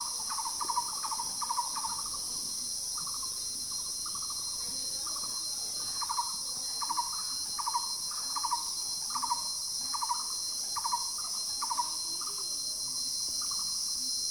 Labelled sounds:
Blue-throated Barbet (Psilopogon asiaticus)
- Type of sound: duet, song
- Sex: male
- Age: adult
- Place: Huai Mae Phriang (near Huai Mae Priang), Kaeng Krachan District, Phetchaburi, Thailand
- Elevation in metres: 190
- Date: 2023-12-09 13:16